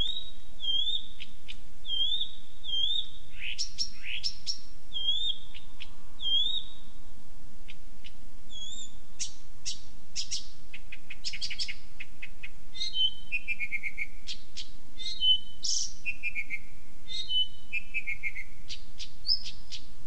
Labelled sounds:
Blyth's Reed Warbler (Acrocephalus dumetorum)
- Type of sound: song